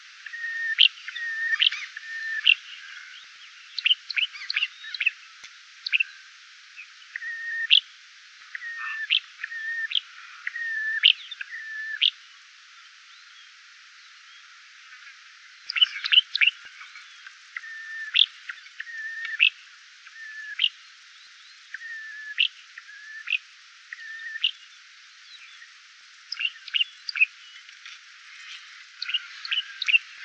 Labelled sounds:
Croaking Cisticola (Cisticola natalensis)
- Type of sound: song
- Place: Bariadi, Shinyanga Region, Tanzania
- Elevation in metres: 1600
- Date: 2018-06-11 11:00